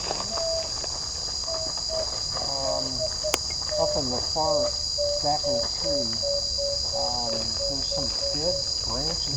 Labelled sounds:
Black-billed Wood Dove (Turtur abyssinicus)
- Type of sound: call, voices
- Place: Shai Hills Resource Reserve, Ghana
- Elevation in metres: 80
- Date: 2016-04-02 10:00